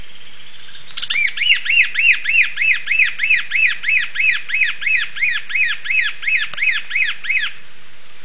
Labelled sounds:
White-collared Foliage-gleaner (Anabazenops fuscus)
- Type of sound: call, song
- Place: Salete, Santa Catarina, Brazil
- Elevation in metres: 550
- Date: 2011-02-17 17:30